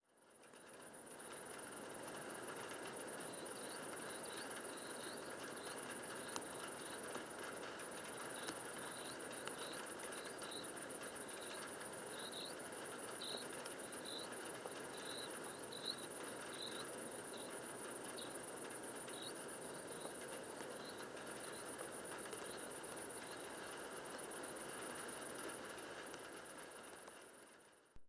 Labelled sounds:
Broad-billed Sandpiper (Calidris falcinellus)
- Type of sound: nocturnal flight call
- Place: Landsort, Nynäshamn Municipality, Stockholms län, Sweden
- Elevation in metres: 10
- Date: 2023-08-15 22:30
- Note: Small group migrating at night